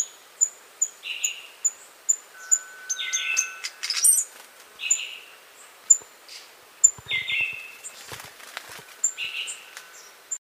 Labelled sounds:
Greater Flowerpiercer (Diglossa major)
- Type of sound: song
- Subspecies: disjuncta
- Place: La Escalera, Bolívar, Venezuela
- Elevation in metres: 1400
- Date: 2009-03-26